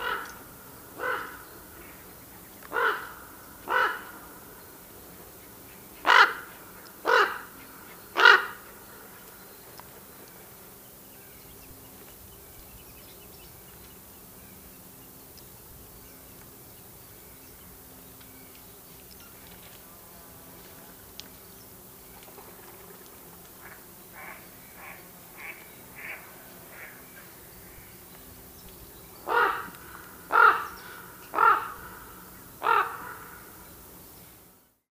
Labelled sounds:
Northern Raven (Corvus corax)
- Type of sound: flight call